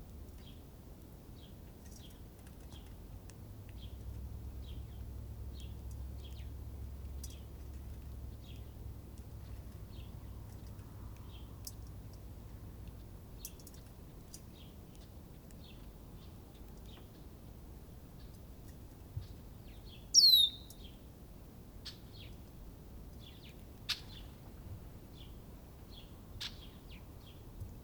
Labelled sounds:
Red-winged Blackbird (Agelaius phoeniceus)
- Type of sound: call